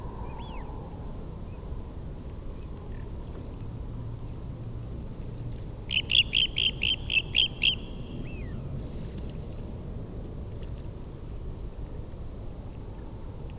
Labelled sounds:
Common Greenshank (Tringa nebularia)
- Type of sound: flight call
- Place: Tacumshin Lake (East End), County Wexford, Ireland
- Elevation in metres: 0
- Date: 2023-01-29 01:30
- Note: Long but single flight call